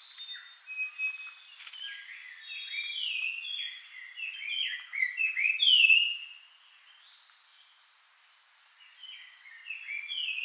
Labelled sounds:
Nava's Wren (Hylorchilus navai)
- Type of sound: song